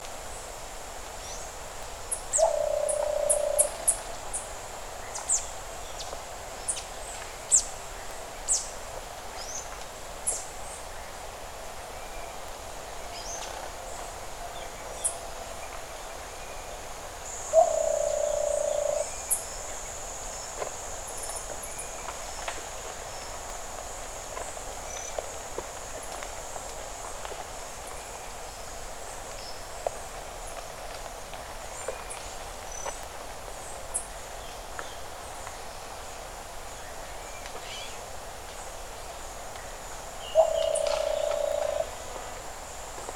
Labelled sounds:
Red-headed Barbet (Eubucco bourcierii)
- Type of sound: song
- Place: Obra la Toma, Tachira, Venezuela
- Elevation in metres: 1100
- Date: 2000-08-02 11:00
- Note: ID certainty 100%. (Archiv. tape 115 side A track 27 seq. A)